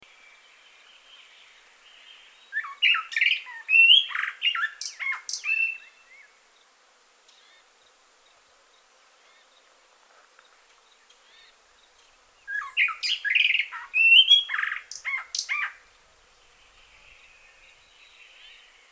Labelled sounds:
Blue Mockingbird (Melanotis caerulescens)
- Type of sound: song
- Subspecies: caerulescens
- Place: Oaxaca, Teotitlan de Valle, Mexico
- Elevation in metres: 1800
- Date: 2015-03-30 08:08